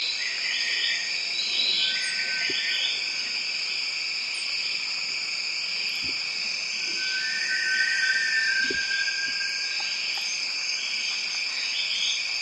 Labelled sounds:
Variegated Tinamou (Crypturellus variegatus)
- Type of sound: song
- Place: 'piste Armontabo', piste de Saut Maripa, Saint-Georges, French Guiana
- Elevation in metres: 90
- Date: 2019-01-26 08:00
- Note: At dawn. Primary forest